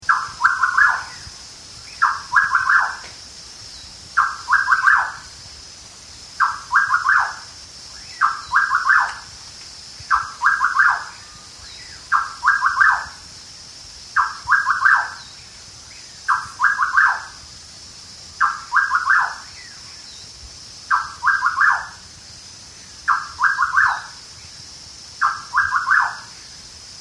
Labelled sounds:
Rufous Nightjar (Antrostomus rufus)
- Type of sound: Song
- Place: Flor d'Oro, Noel Kempff Mercado NP, Santa Cruz, Bolivia
- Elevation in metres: 200
- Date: 2001-10-02 21:41
- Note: Recording shortened for the web